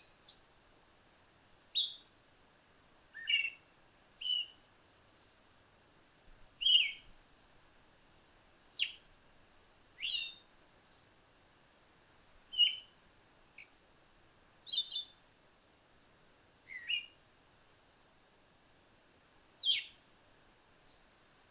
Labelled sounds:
Scaly Thrush (Zoothera dauma)
- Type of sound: song